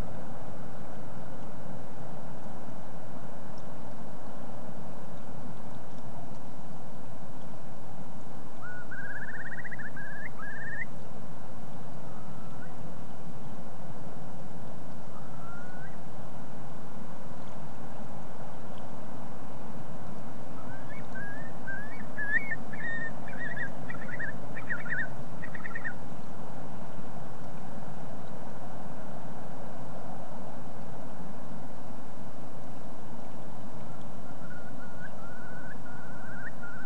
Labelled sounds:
Sandwich Tern (Thalasseus sandvicensis)
- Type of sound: nocturnal flight call